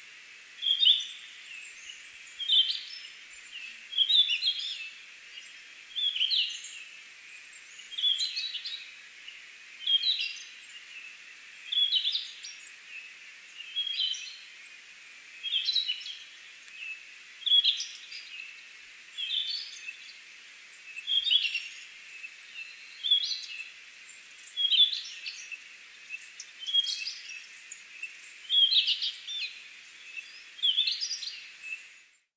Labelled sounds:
Glossy-black Thrush (Turdus serranus)